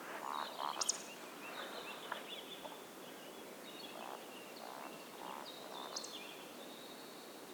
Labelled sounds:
Eurasian Woodcock (Scolopax rusticola)
- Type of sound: flight call
- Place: Stolowe Mts. NP, Kudowa-Zdrój, kłodzki, Województwo dolnośląskie, Poland
- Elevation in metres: 750
- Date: 2021-06-10 19:50